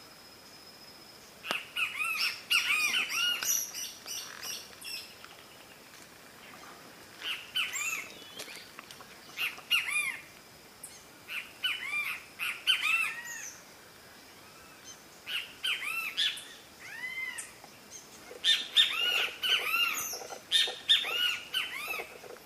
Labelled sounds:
Great Kiskadee (Pitangus sulphuratus)
- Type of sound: song
- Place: Parque Estadual da Serra Dourada, Mossâmedes, Goiás, Brazil
- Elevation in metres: 950
- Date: 2023-12-23 7:52